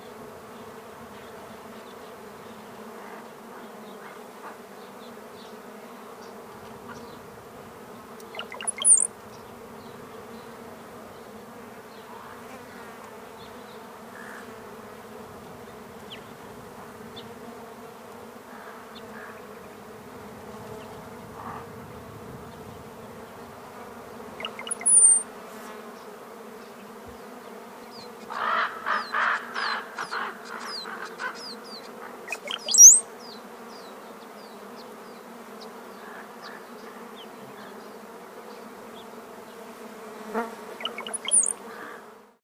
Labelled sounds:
Brown-headed Cowbird (Molothrus ater)
- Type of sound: song